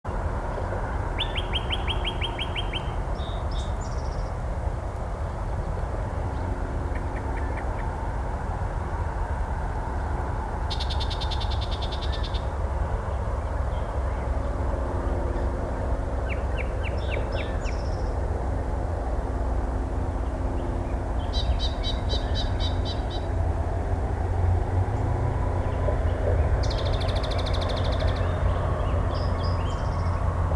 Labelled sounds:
Yellow-breasted Chat (Icteria virens)
- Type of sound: call, song
- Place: Albuquerque, Bernalillo County, New Mexico, United States
- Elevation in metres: 1500
- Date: 2014-05-10 06:30
- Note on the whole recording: Recorded on sandbank on the west side of the Rio Grande 200 yards north of the Bridge Avenue Overpass in Albuquerque. In Albuquerque, the best Chat habitat generally occurs near overpasses, where sandbanks and sandbars often accumulate. On these sandbanks and sandbars Russian Olives, Coyote Willows, and young Fremont Cottonwoods grow densely enough to suit chats and other birds that prefer thickets. The sound of traffic along Bridge is the constant background hum in this recording. There are at least three other chats singing nearby. The primary Chat recorded is singing about 100 feet away in dead branches at the crown of an otherwise lush Russian Olive